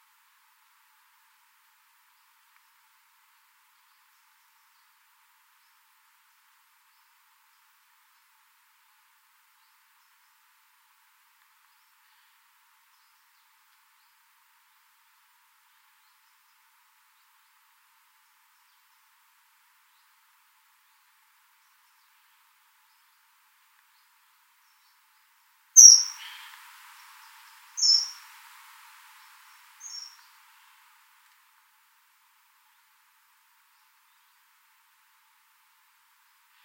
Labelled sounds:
Common Kingfisher (Alcedo atthis)